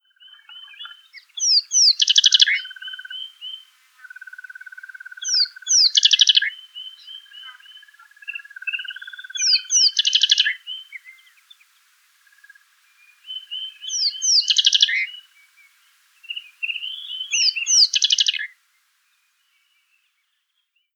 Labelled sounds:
Rattling Cisticola (Cisticola chiniana)
- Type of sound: call
- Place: Klerksdorp, Southern DC, North West, South Africa
- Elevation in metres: 1400
- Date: 2019-10-20 07:30
- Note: Calling from very top of tall tree